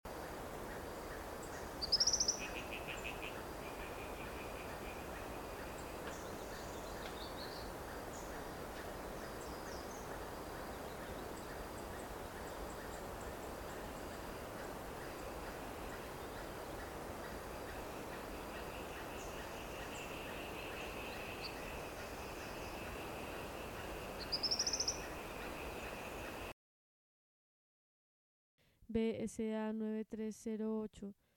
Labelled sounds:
Tropical Kingbird (Tyrannus melancholicus)